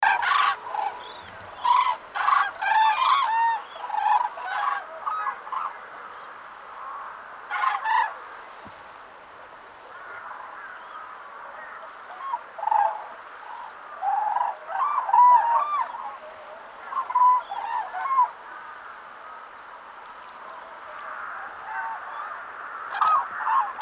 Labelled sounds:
Black-necked Crane (Grus nigricollis)
- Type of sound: flight call
- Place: Phobjika Valley, Wangdu Phodrang, Bhutan
- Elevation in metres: 2900
- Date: 2019-11-10 17:22
- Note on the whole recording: A flock of 20-25 birds taking off from feeding fields towards roost, circling above it, to eventually return to where they were feeding. Similar action as in previous recording, just almost 15 min later